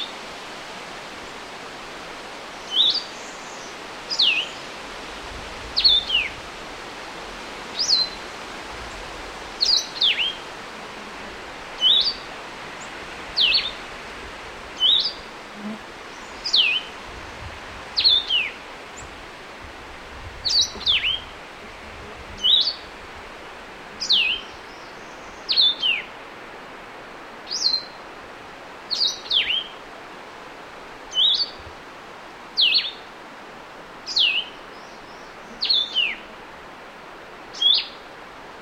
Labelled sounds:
Blue-headed Vireo (Vireo solitarius)
- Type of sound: song